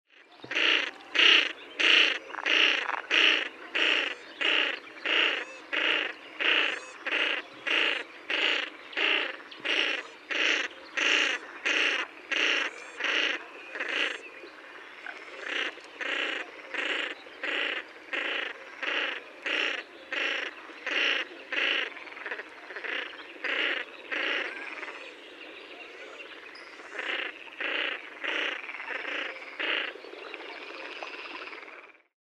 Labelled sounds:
Common Pochard (Aythya ferina)
- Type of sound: call
- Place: Villars-les-Dombes, Ain, Rhône-Alpes, France
- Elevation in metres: 280
- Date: 2011-05-21